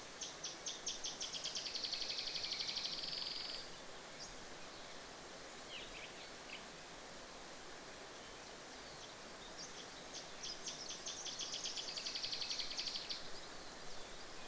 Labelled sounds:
Knysna Warbler (Bradypterus sylvaticus)
- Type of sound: song